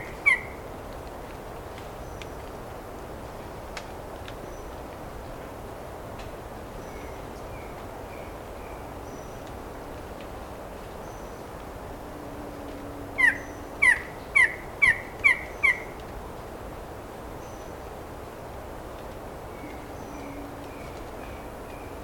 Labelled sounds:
Uniform Antshrike (Thamnophilus unicolor)